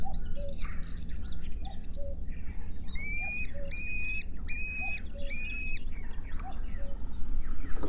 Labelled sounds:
Amur Falcon (Falco amurensis)
- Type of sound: call
- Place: Ulaanbaatar, Xan-Uul, Ulaanbaatar, Mongolia
- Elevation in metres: 1500
- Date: 2023-06-06 05:10